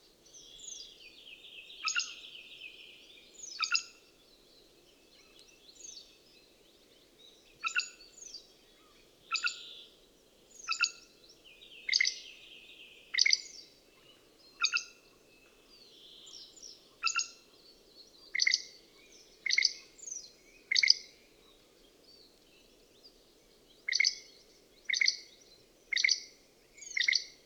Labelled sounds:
Great Grey Shrike (Lanius excubitor)
- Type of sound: song